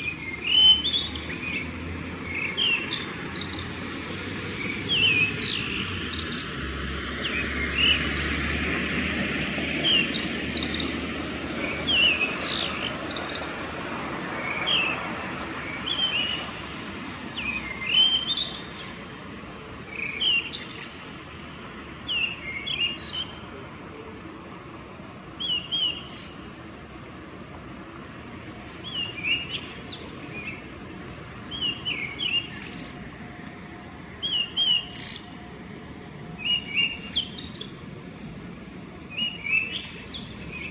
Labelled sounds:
Great Thrush (Turdus fuscater)
- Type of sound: song